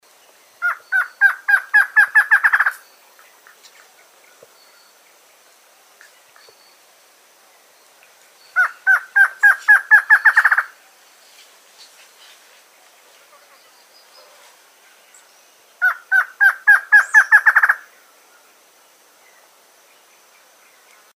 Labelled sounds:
Sooretama Slaty Antshrike (Thamnophilus ambiguus)
- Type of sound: song
- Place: Crasto Forest, Sergipe, Brazil
- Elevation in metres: 30
- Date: 2011-08-01